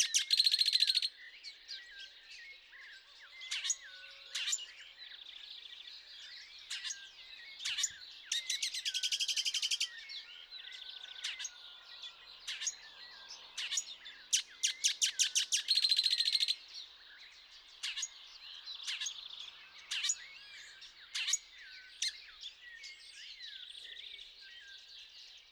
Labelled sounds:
White-throated Towhee (Melozone albicollis)
- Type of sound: song